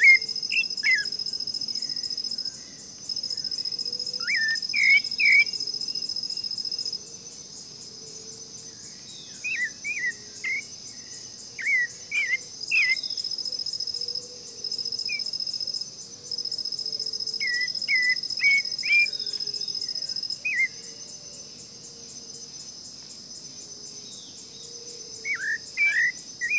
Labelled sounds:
Pale-breasted Thrush (Turdus leucomelas)
- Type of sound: dawn song